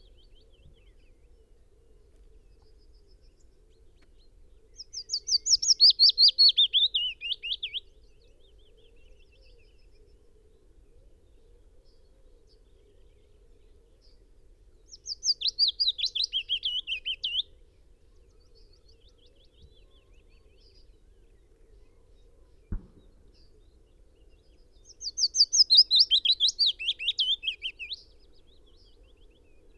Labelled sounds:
Willow Warbler (Phylloscopus trochilus)
- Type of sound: song